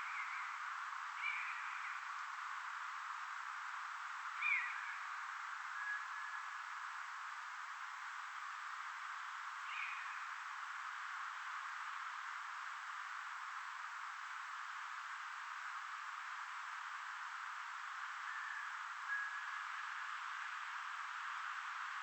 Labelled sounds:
Eurasian Jay (Garrulus glandarius)
- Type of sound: call